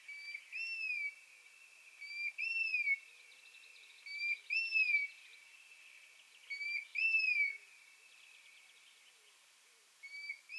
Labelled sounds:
European Golden Plover (Pluvialis apricaria)